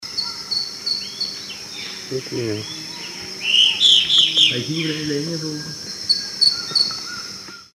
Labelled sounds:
Yellow-crowned Elaenia (Myiopagis flavivertex)
- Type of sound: call
- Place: Sucumbíos: 'La Selva Jungle Lodge', n bank Río Napo, Ecuador
- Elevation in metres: 230
- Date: 1992-09-11 08:30